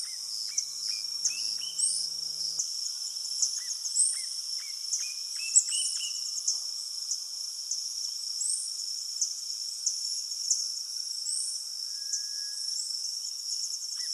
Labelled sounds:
Paradise Tanager (Tangara chilensis)
- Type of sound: dawn song